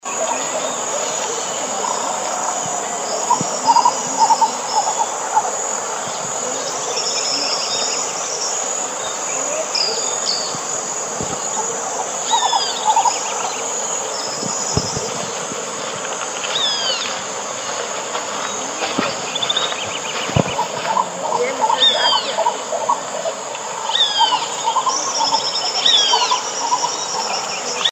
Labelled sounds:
Green Ibis (Mesembrinibis cayennensis)
- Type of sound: flight call, song
- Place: Finca Las Palmas, Alto Orteguaza, Florencia-Caquetá, Colombia
- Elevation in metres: 280
- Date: 2014-04-13 09:00
- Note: Ecotouristic farm Las Palmas, high canyon of Orteguaza river, Florencia, Caquetá